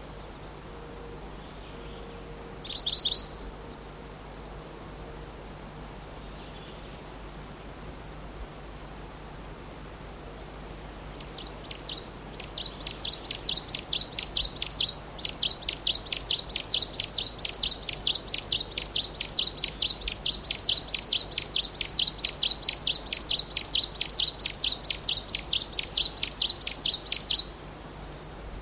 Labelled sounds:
Chinese Leaf Warbler (Phylloscopus yunnanensis)
- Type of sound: song